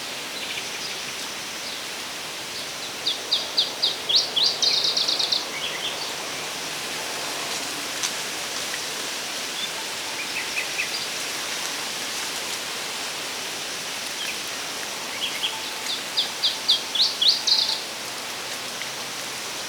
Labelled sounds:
Iberian Chiffchaff (Phylloscopus ibericus)
- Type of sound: song
- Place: Cachopo, Tavira, Faro, Portugal
- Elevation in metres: 150
- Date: 2019-04-22 16:27